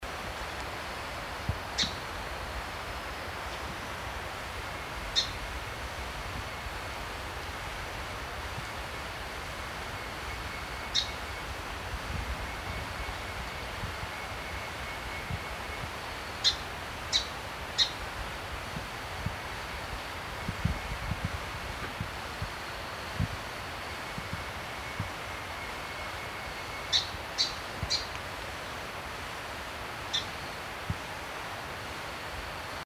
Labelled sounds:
Buff-faced Scrubwren (Aethomyias perspicillatus)
- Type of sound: call
- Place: 1 km N 'Warili Lodge', below Tari Gap, Southern Highlands, Papua New Guinea
- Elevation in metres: 1950
- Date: 2006-12-28 11:05
- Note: Tape ref. A 130-142